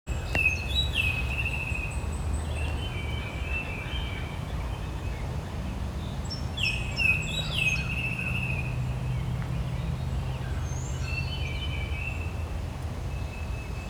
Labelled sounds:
Baltimore Oriole (Icterus galbula)
- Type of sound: song
- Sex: male
- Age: adult
- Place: Wolfs Prairie Park (near Berrien Springs), Berrien County, Michigan, United States
- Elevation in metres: 200
- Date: 2021-05-23 07:30
- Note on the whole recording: Bird singing in the canopy overhead, likely near nest sight. Heard daily over past several days